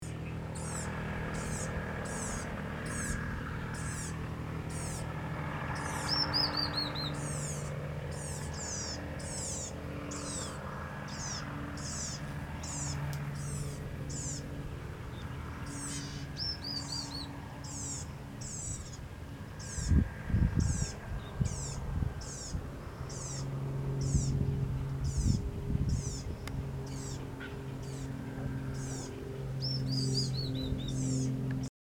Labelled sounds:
Tropical Gnatcatcher (Polioptila plumbea)
- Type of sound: call, song
- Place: Pueblo El Hatillo, San Juan de Capistrano, Anzoategui, Venezuela
- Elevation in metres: 0
- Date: 2014-09-07 08:30
- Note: adult calling at a thorny bush area by the Unare Lagoon